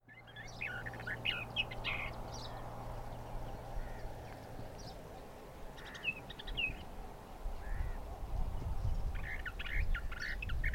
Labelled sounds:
Eastern Orphean Warbler (Curruca crassirostris)
- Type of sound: song
- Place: Wamm Farms, Dibba Al Fujairah, Fujairah, United Arab Emirates
- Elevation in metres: 20
- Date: 2020-03-18 10:00